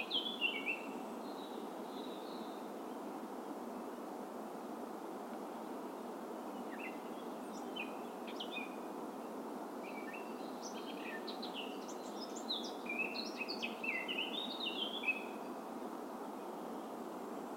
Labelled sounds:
Eurasian Blackcap (Sylvia atricapilla)
- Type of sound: song